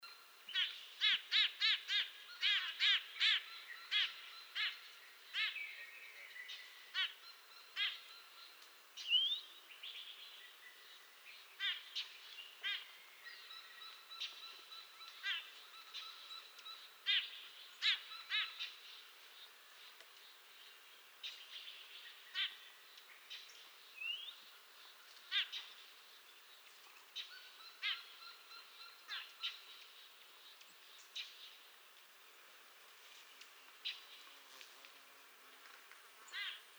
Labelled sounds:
Black-vented Oriole (Icterus wagleri)
- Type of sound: call
- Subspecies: castaneopectus
- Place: Arroyo La Aduana, Álamos, Sonora, Mexico
- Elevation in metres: 600
- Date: 2016-03-20 10:14